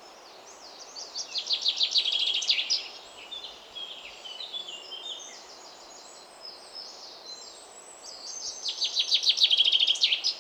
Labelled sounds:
Common Chaffinch (Fringilla coelebs)
- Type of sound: song